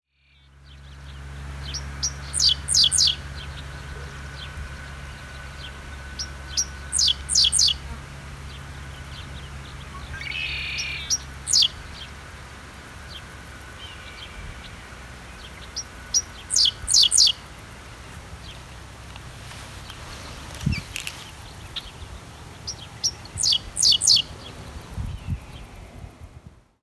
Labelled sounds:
Dickcissel (Spiza americana)
- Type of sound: song
- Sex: male
- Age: adult
- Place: St Vrain Rd, Boulder Cty, Colorado, United States
- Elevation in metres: 1600
- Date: 2021-06-30 17:52
- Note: Natural vocalization from a damp medium height grassy field. Bird # 3